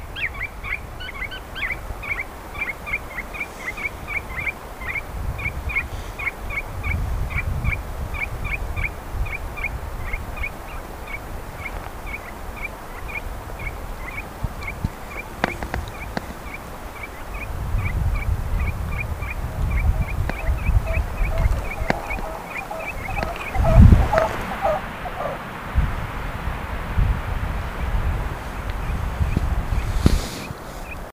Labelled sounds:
Rufous-bellied Seedsnipe (Attagis gayi)
- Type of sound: flight call